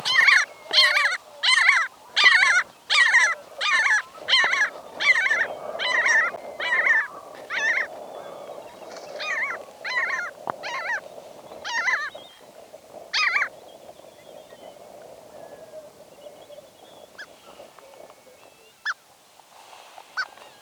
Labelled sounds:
Parasitic Jaeger (Stercorarius parasiticus)
- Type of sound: song
- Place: Eastern Region, Iceland
- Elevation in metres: 10
- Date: 2018-08-02 20:00